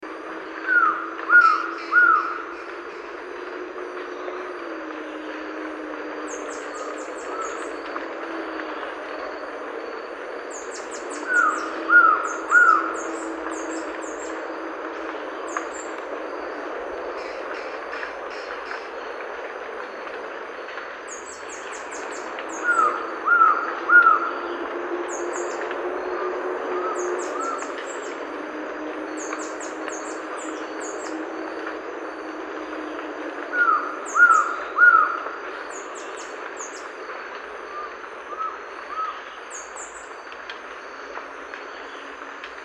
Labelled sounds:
Black-throated Trogon (Trogon rufus)
- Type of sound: song
- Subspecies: rufus
- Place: savanna immediately S of Zanderij airport, Para, Suriname
- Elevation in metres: 20
- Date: 2019-08-04 06:55